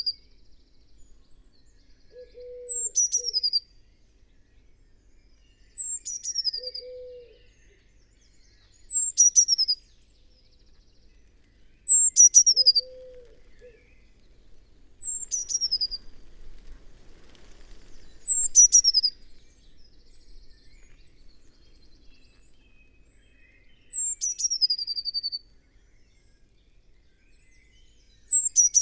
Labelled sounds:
Eurasian Blue Tit (Cyanistes caeruleus)
- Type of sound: call, song
- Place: Ryedale District (near Helperthorpe), North Yorkshire, England, United Kingdom
- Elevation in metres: 80
- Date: 2017-05-01 05:10